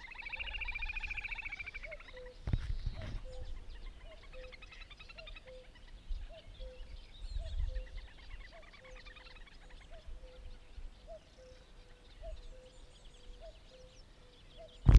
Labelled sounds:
Little Grebe (Tachybaptus ruficollis)
- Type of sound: call